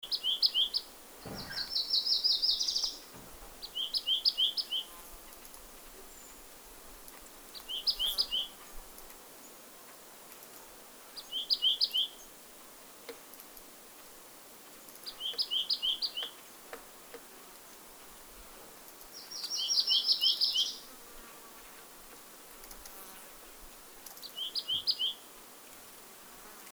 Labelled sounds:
Olive Warbler (Peucedramus taeniatus)
- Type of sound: song
- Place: Springtime Campground, Socorro County, New Mexico, United States
- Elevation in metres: 2300
- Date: 2018-04-14 16:30